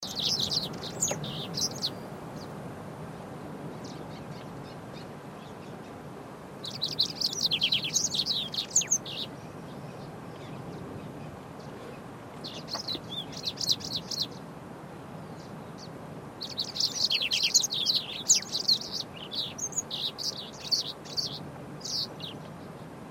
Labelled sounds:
Yellow Canary (Crithagra flaviventris)
- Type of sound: song
- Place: Cradock, Stormberg District, Eastern Cape, South Africa
- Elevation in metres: 1100
- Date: 2017-09-12 13:00